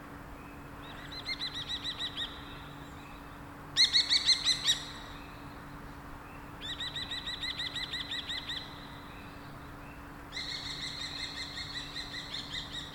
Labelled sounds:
Common Kestrel (Falco tinnunculus)
- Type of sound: call, flight call
- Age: adult
- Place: Mecklenburg-Vorpommern (near Greifswald), Mecklenburg-Vorpommern, Germany
- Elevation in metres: 0
- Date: 2017-07-31 07:30
- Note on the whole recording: Close to breeding ground